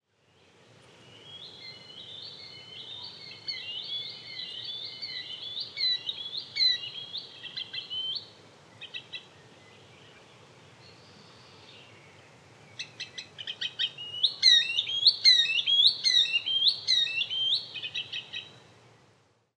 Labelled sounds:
Green Sandpiper (Tringa ochropus)
- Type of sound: song
- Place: Bådahällan, Umeå Municipality, Västerbotten County, Sweden
- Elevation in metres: 0
- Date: 2023-05-10 07:00